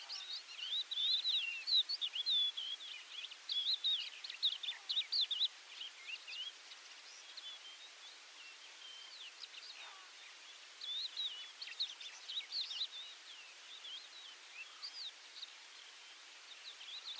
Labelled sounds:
Crested Lark (Galerida cristata)